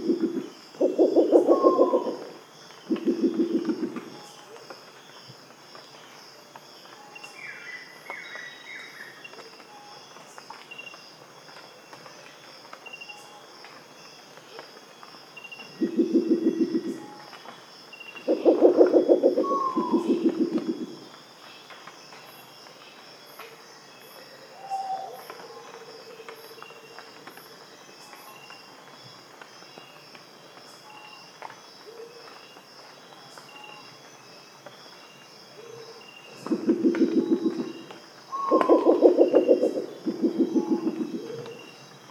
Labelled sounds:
Spectacled Owl (Pulsatrix perspicillata)
- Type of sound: song